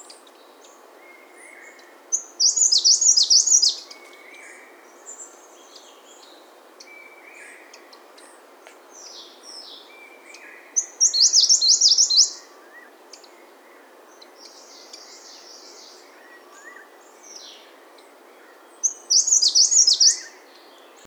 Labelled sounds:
Blyth's Leaf Warbler (Phylloscopus reguloides)
- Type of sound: song